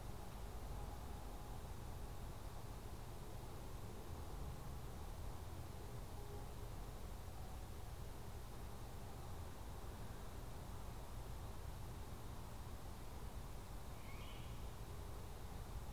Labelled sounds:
Great Horned Owl (Bubo virginianus)